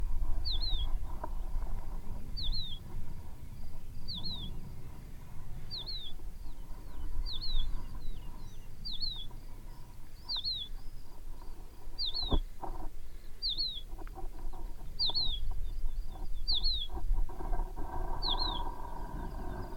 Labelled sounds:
Tawny Pipit (Anthus campestris)
- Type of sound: song
- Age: adult
- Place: Via Porgo Bellavista Farm, Italy
- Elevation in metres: 220
- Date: 2023-05-24 20:00
- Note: Bird seen and photographed. Calling in flight, and from a perch on a low tree